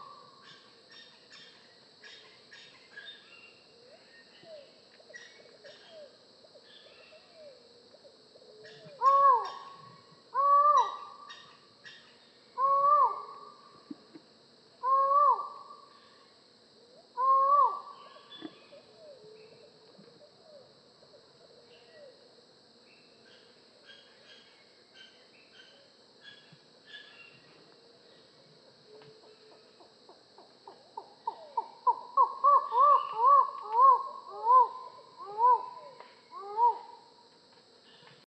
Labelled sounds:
Collared Forest Falcon (Micrastur semitorquatus)
- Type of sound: call